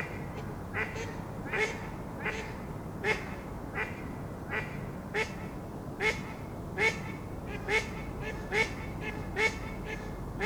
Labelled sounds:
Mallard (Anas platyrhynchos)
- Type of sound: autumn call